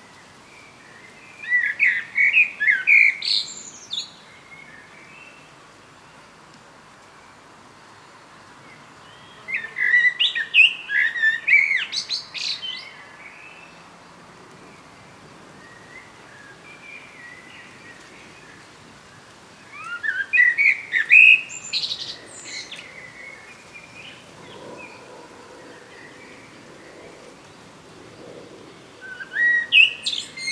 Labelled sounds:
Common Blackbird (Turdus merula)
- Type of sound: song